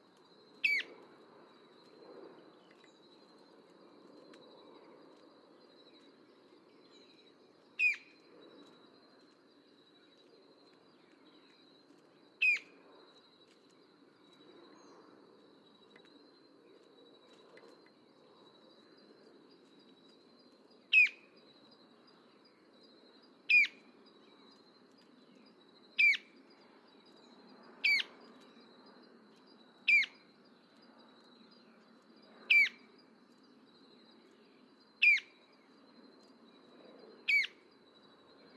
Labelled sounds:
Great Xenops (Megaxenops parnaguae)